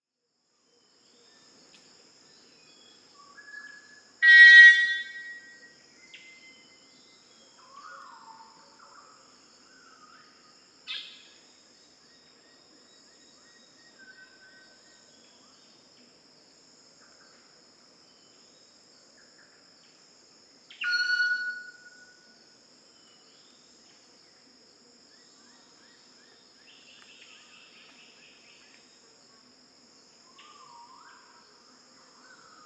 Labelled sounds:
Eclectus Parrot (Eclectus roratus)
- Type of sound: call
- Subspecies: macgillivrayi
- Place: Cook's Hut Camping Area, Iron Range National Park, Queensland, Australia
- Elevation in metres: 40
- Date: 2018-08-29 08:00